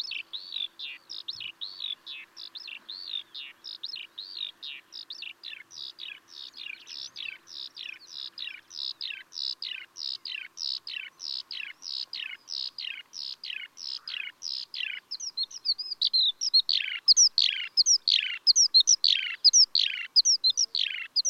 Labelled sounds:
Oriental Skylark (Alauda gulgula)
- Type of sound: song